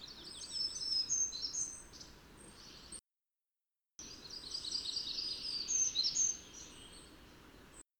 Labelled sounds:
Brown Creeper (Certhia americana)
- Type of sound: song
- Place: John Prince Research Forest, Canada
- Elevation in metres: 750
- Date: 2022-05-26 06:30